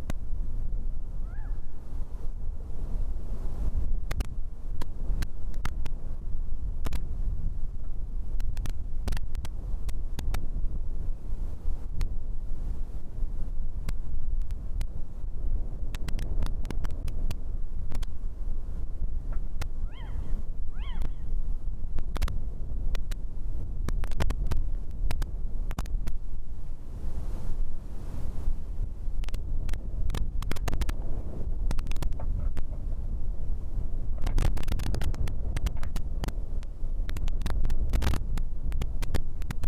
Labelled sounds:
Little Owl (Athene noctua)
- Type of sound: call